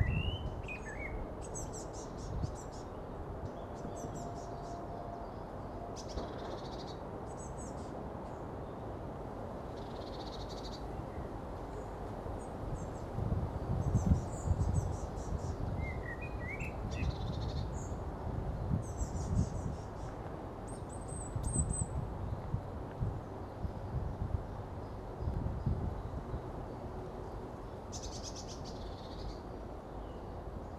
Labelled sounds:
Eurasian Blue Tit (Cyanistes caeruleus)